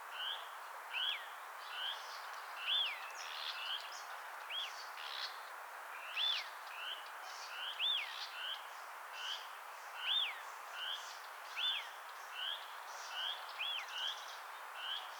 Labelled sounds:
Dusky Tapaculo (Scytalopus fuscus)
- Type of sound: song